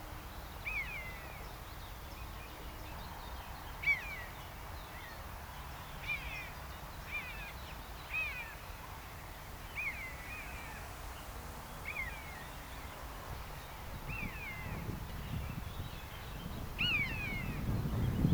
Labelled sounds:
Common Buzzard (Buteo buteo)
- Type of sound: call, song
- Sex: male, uncertain
- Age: adult
- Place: Arrondissement de Gex (near Divonne-les-Bains), Ain, Auvergne-Rhône-Alpes, France
- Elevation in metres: 500
- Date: 2022-04-27 09:30
- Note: 2 common buzzard in courtship